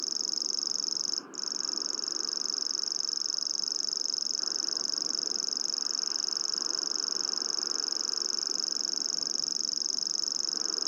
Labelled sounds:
Common Grasshopper Warbler (Locustella naevia)
- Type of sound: song
- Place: Cahore Marsh, Ireland
- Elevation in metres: 0
- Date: 2022-05-06 22:00